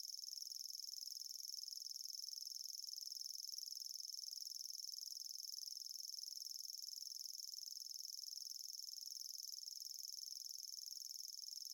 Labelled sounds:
Common Grasshopper Warbler (Locustella naevia)
- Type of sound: song